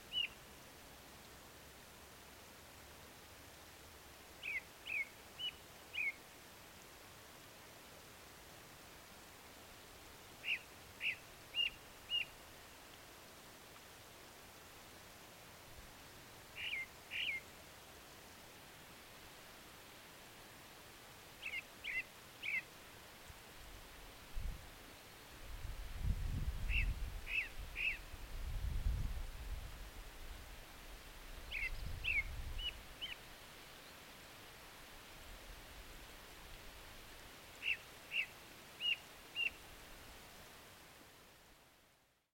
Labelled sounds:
Ring Ouzel (Turdus torquatus)
- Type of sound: song